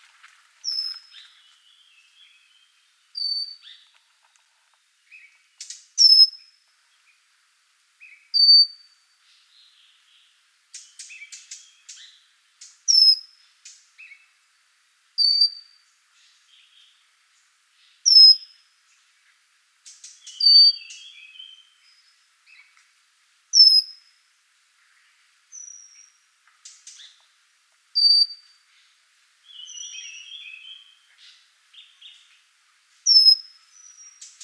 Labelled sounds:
Pygmy Cupwing (Pnoepyga pusilla)
- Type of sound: song
- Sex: male
- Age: adult
- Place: Soraipung, Dehing Patkai Wildlife Sanctuary, Assam, India
- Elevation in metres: 170
- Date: 2024-02-10 11:00
- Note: second bird calling in the background, sharp calls throughout recording are of Pale-chinned Blue Flycatcher